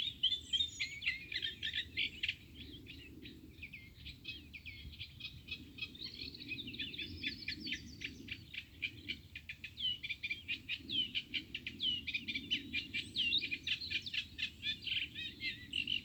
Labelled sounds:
Eurasian Reed Warbler (Acrocephalus scirpaceus)